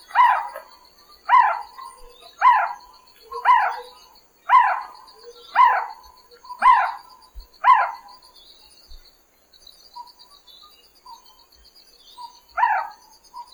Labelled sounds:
Glittering Kingfisher (Caridonax fulgidus)